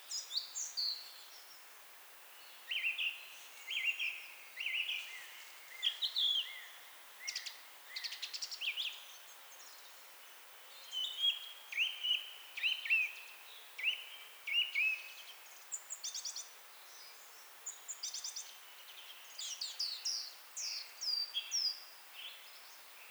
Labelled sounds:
Song Thrush (Turdus philomelos)
- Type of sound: song